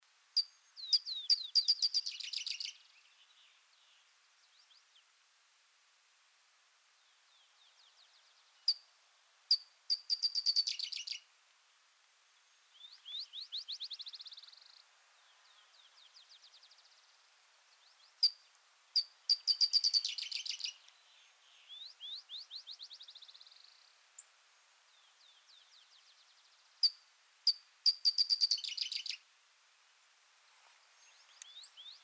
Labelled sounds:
California Towhee (Melozone crissalis)
- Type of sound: song, soft chatter song
- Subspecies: crissalis
- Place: Santa Ana River Valley, San Bernardino Mountains, United States
- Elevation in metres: 2300
- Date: 2001-06-03 09:55